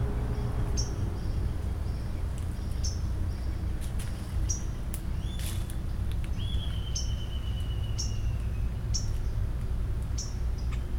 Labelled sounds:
Northern Waterthrush (Parkesia noveboracensis)
- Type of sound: song